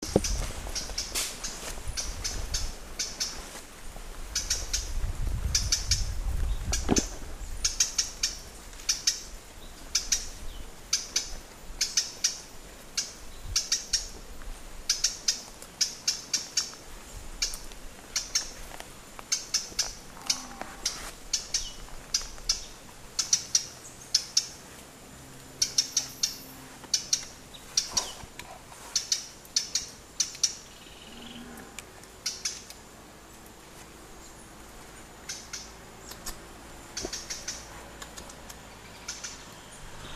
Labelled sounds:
Antioquia Wren (Thryophilus sernai)
- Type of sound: alarm call
- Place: Km 3 via Bolombolo - Concordia, Cauca Valley, Antioquia, Colombia
- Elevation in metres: 650
- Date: 2015-01-18 14:00